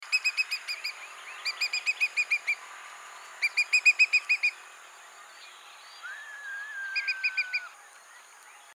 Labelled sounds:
Hudsonian Whimbrel (Numenius hudsonicus)
- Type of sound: call
- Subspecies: hudsonicus
- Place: Granja de Camarón, San Blas, Nayarit, Mexico
- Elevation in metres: 10
- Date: 2015-04-09 18:56